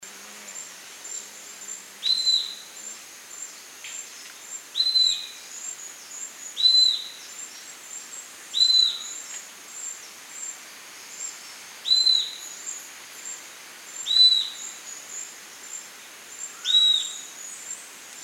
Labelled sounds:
Grey-crowned Flatbill (Tolmomyias poliocephalus)
- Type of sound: call
- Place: Reserva Natural da Vale - Linhares, Espirito Santo, Brazil
- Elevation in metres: 70
- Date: 2001-01-15 17:30